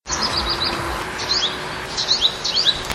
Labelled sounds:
Palestine Sunbird (Cinnyris osea)
- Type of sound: call, song
- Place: Herzliya Pituach, Israel
- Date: 2011-04-23 20:40
- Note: Pasted together; intervals shortened. Extracted from White-spectacled Bulbul recording. True song at beginning? Whiny notes, context?